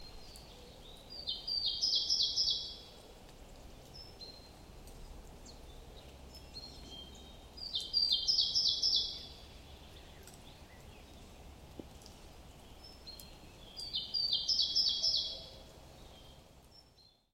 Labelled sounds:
Great Tit (Parus major)
- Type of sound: song
- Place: Vouillé, Vienne, Nouvelle-Aquitaine, France
- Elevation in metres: 140
- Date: 2018-05-06 17:00
- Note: Mixed forest (hardwood plot)